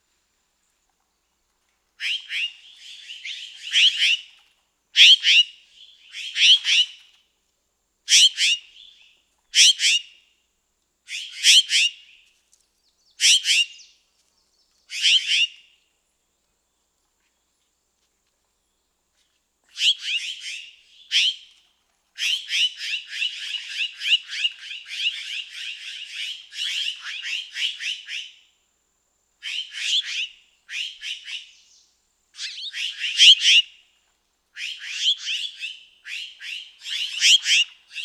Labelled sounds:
Transvolcanic Jay (Aphelocoma ultramarina)
- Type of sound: call